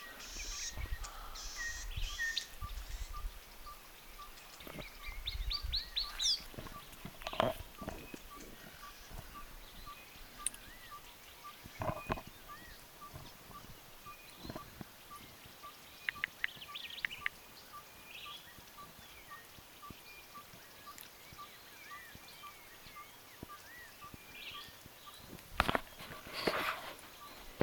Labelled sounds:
Yellow-fronted Tinkerbird (Pogoniulus chrysoconus)
- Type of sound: call
- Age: adult
- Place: Blouberg gravel rd, haenertsburg, Limpopo, South Africa
- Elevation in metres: 1400
- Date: 2023-02-12 09:00